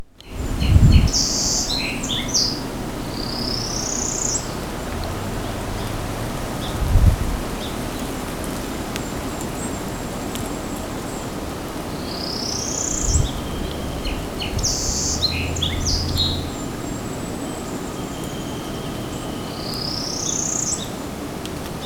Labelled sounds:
Northern Parula (Setophaga americana)
- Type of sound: song
- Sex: male
- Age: adult
- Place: North Spit Trails, Coos Bay, Coos County, Oregon, United States
- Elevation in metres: 0
- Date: 2020-06-27 08:00
- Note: Recorded as video with Nikon D3400 DSLR camera. Converted to mp3 format and amplified with Audacity